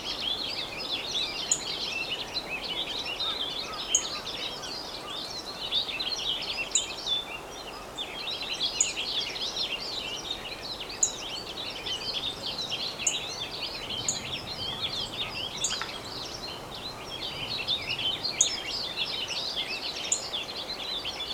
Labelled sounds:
Rustic Bunting (Emberiza rustica)